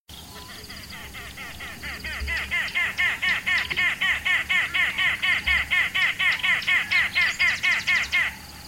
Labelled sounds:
Arrow-marked Babbler (Turdoides jardineii)
- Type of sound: call
- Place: Zaagkuildrift road to Kgomo-Kgomo, Gauteng, South Africa
- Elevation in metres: 1000
- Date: 2015-12-13 05:00
- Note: Bird heard and seen calling during the dawn chorus on a hot summer's day before sunrise